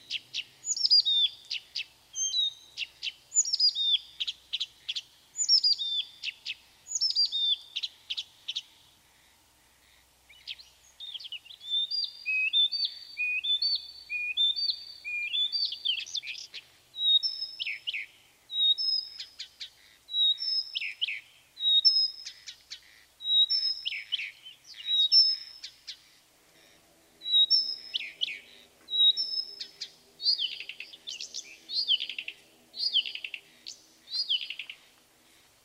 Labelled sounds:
Blyth's Reed Warbler (Acrocephalus dumetorum)
- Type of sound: song